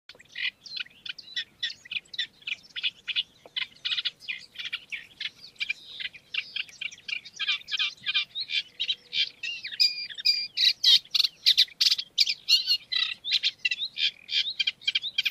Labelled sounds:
Eurasian Reed Warbler (Acrocephalus scirpaceus)
- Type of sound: song
- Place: Dahme-Spreewald (near Heidesee), Brandenburg, Germany
- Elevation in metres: 30
- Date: 2018-05-21 04:47